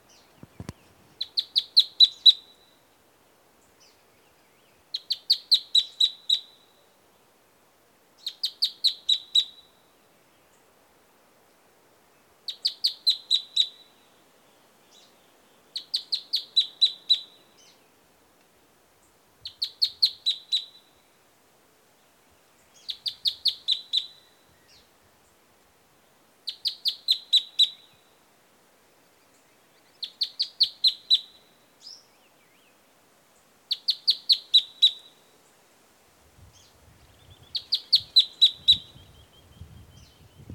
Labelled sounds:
Chaco Earthcreeper (Tarphonomus certhioides)
- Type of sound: call
- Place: Blumental, Teniente Primero Manuel Irala Fernández, Presidente Hayes, Paraguay
- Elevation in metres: 110
- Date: 2014-09-21 08:30